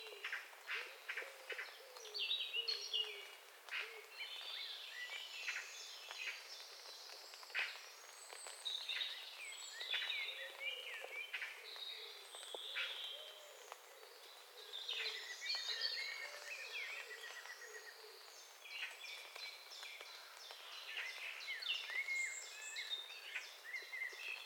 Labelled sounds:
Eurasian Magpie (Pica pica)
- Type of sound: call
- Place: Buros, Pyrénées-Atlantiques, Nouvelle-Aquitaine, France
- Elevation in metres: 200
- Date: 2021-04-30 08:30
- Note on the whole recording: Recording during rain